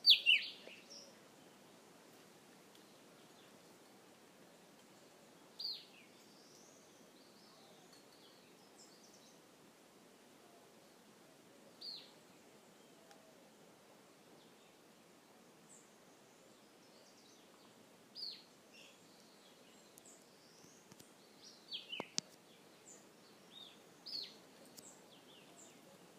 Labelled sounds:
Yucatan Vireo (Vireo magister)
- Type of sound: song